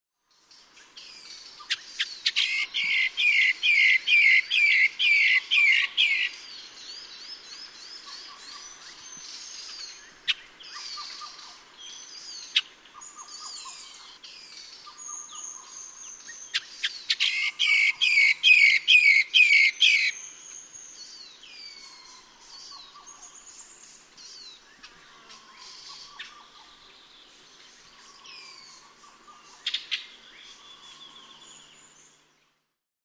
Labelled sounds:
Long-billed Bernieria (Bernieria madagascariensis)
- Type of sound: song
- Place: Andasibe-Mantadia National Park, Toamasina, Madagascar
- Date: 2012-10-26 09:00